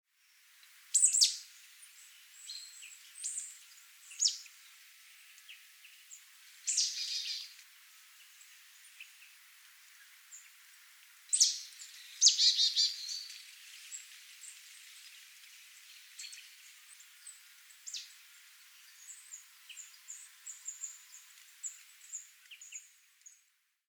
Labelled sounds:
Marsh Tit (Poecile palustris)
- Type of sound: call
- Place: Clingendael Sterrebos e.o, Wassenaar, ZH, Netherlands
- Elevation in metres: 0
- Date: 2014-11-23 08:05